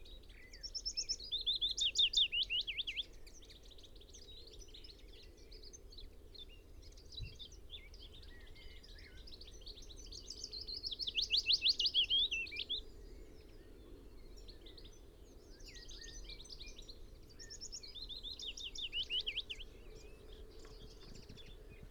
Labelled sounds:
Willow Warbler (Phylloscopus trochilus)
- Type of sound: song